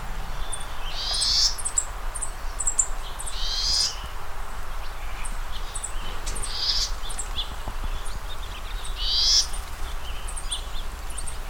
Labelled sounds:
Warbling Vireo (Vireo gilvus)
- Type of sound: adult Recorded on a Marantz PMD661 recorder using a Sennheiser ME66 microphone. playback-used:no